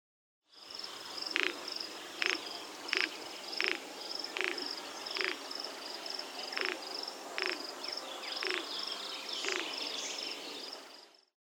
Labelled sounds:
Greater Roadrunner (Geococcyx californianus)
- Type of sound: call
- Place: Florida Wash, Madera Canyon, Arizona, United States
- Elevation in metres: 1300
- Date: 2012-07-25 07:55